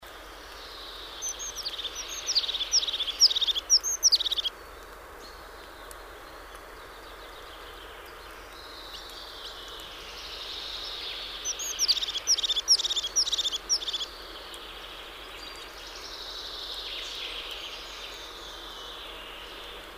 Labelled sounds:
European Crested Tit (Lophophanes cristatus)
- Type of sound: song, subsong
- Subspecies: cristatus
- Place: Estonia Iisaku Parish, Ida-Viru County, Estonia
- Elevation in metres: 50
- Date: 2010-04-30 9:30